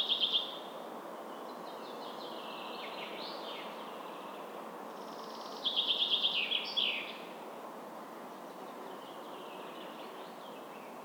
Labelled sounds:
Common Chaffinch (Fringilla coelebs)
- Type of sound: song